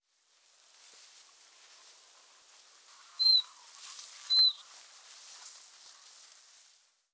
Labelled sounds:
Common Chiffchaff (Phylloscopus collybita)
- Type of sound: call
- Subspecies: tristis
- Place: Vogelkijkscherm (near De Cocksdorp), Texel, Noord-Holland, Netherlands
- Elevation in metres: 0
- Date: 2023-10-25 10:00